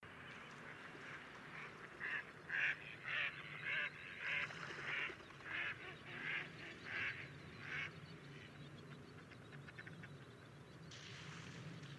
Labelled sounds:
Mallard (Anas platyrhynchos)
- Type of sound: call
- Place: Izumi-shi, Kagoshima-ken, Japan
- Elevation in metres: 0
- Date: 2015-01-26 10:00